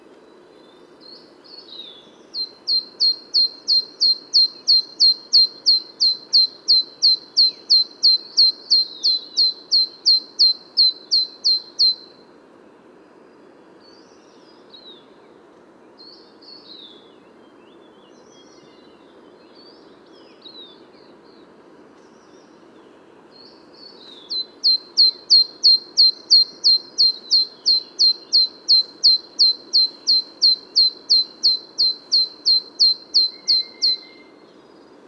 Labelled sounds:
Green-backed Tit (Parus monticolus)
- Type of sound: song
- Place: Nanheng, Taiwan
- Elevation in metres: 1500
- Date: 2020-04-15 07:00